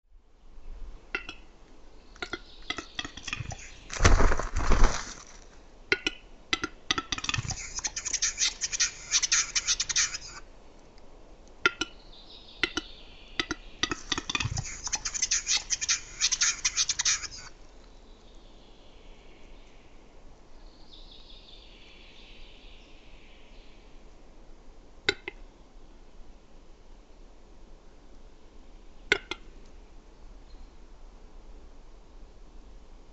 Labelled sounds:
Western Capercaillie (Tetrao urogallus)
- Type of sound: song
- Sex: male
- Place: Võru vald, Võrumaa, Estonia
- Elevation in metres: 90
- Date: 2018-04-23 09:07
- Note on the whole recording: Three flutter-jumps in a short time. Original intervals. Recorded from webcam Capercaillie (Metsis), Võru vald, Võrumaa, Estonia